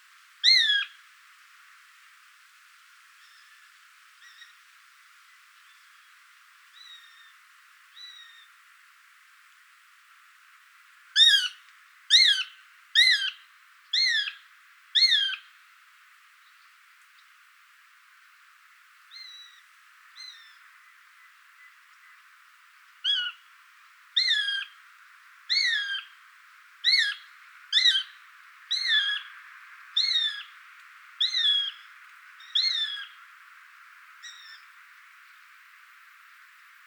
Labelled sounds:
Eurasian Sparrowhawk (Accipiter nisus)